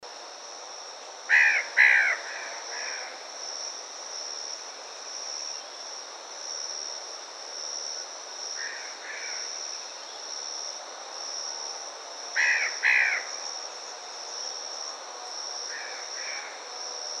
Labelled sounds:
Small Crow (Corvus samarensis)
- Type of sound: call, flight call
- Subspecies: samarensis
- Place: Ulot River, Paranas, Samar National Park, Eastern Visayas, Philippines
- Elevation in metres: 140
- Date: 2020-02-24 08:45